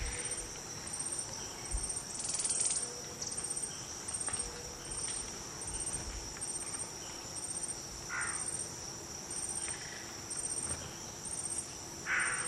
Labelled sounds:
Rufous-backed Stipplethroat (Epinecrophylla haematonota)
- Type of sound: song